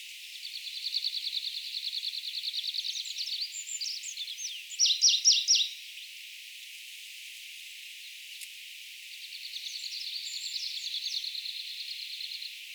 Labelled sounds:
Dusky Warbler (Phylloscopus fuscatus)
- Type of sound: song